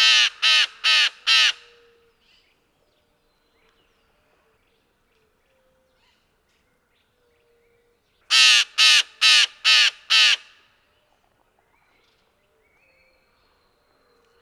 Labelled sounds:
Purplish-backed Jay (Cyanocorax beecheii)
- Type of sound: call